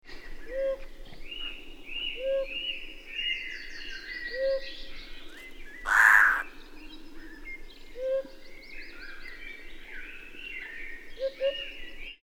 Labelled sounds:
Eurasian Hoopoe (Upupa epops)
- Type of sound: alarm call, call, song
- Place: The Biebrza National Park, Poland
- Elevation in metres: 110
- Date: 2020-04-26 19:00